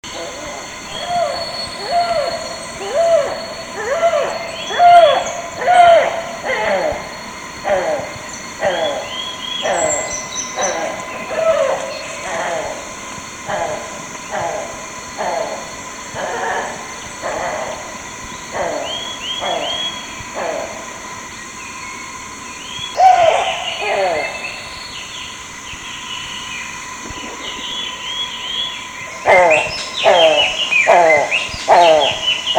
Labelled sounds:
Rufous Hornbill (Buceros hydrocorax)
- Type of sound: call
- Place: Pagbilao, Quezon, Calabarzon, Philippines
- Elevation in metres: 170
- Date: 1985-03-18 10:20
- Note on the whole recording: Two birds chasing each other through treetops, inside forest